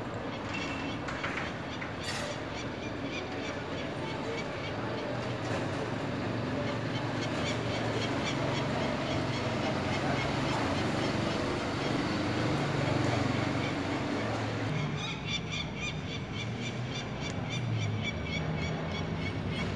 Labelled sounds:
Peregrine Falcon (Falco peregrinus)
- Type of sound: flight call